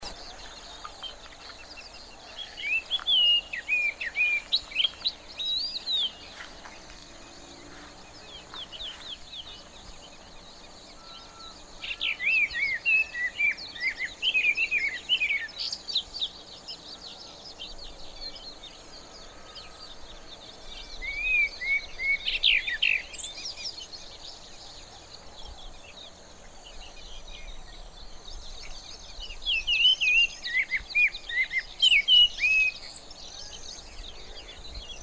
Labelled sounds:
Indian Blackbird (Turdus simillimus)
- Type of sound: song
- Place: Verna IDC, South Goa, Goa, India
- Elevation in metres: 80
- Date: 2015-08-15 08:00